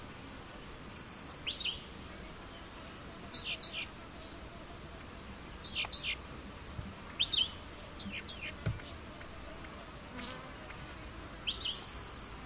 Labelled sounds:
Black Cuckooshrike (Campephaga flava)
- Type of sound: call
- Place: Port Alfred, Western District, Eastern Cape, South Africa
- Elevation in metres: 10
- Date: 2016-04-15 16:00
- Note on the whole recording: A male bird seen calling from a tree. The insect-like trill can be heard with the 'churr' in between the trills